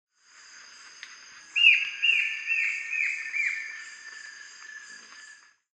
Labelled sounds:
Cocoa Woodcreeper (Xiphorhynchus susurrans)
- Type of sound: call
- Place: Pipeline road, Panama
- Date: 2015-02-25 6:00